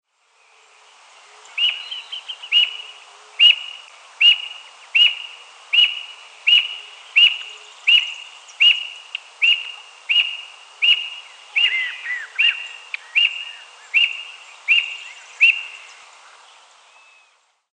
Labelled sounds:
Squirrel Cuckoo (Piaya cayana)
- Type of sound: song
- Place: Acambuco, Tartagal, Salta, Argentina
- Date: 2005-07-10